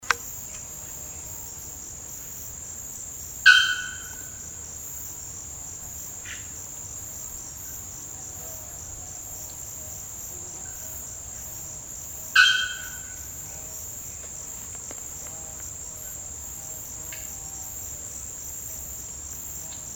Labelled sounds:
Bare-throated Bellbird (Procnias nudicollis)
- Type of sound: call
- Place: Reserva Volta Velha, Itapoá, SC, Brazil
- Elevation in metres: 0
- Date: 2014-01-14 16:00